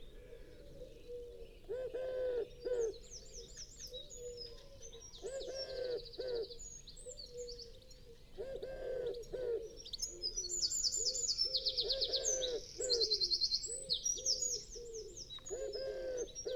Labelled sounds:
Eurasian Collared Dove (Streptopelia decaocto)
- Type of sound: song
- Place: Ryedale District (near Helperthorpe), North Yorkshire, England, United Kingdom
- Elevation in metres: 80
- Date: 2015-05-07 05:44
- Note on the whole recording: Collared dove song? ... not filtered ... parabolic ... bird on nest